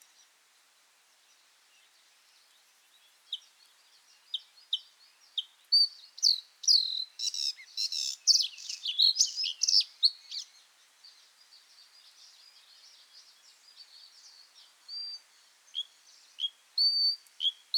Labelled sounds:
Bluethroat (Luscinia svecica)
- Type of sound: song